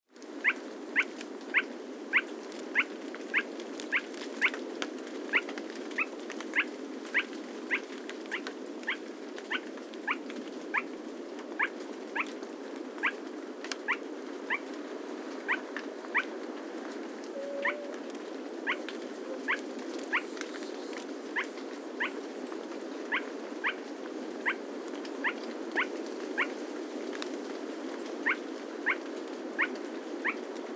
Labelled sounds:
Blackish Tapaculo (Scytalopus latrans)
- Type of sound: call
- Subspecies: subcinereus
- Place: Bosque Paja Blanca, Chota, Cajamarca, Peru
- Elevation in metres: 2900
- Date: 2008-08-09 11:23